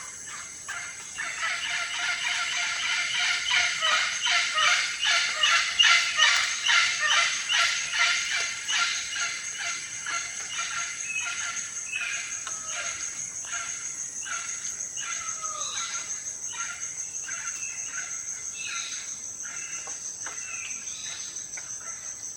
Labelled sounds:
Red-lored Amazon (Amazona autumnalis)
- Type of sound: song
- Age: adult
- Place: Pipeline Road, Soberania National Park, Panama
- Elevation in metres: 70
- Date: 2020-07-28 07:53